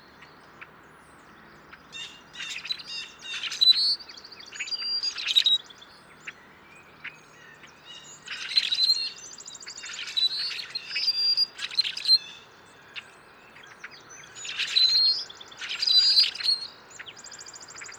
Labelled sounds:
Rusty Blackbird (Euphagus carolinus)